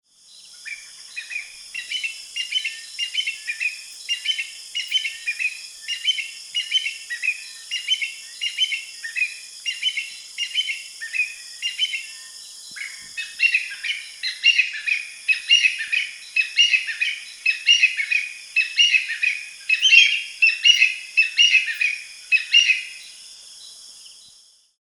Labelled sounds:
Shelley's Francolin (Scleroptila shelleyi)
- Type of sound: song
- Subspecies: whytei
- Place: Mutinondo Wilderness area, Northern Province, Zambia
- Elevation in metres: 1500
- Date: 2021-11-08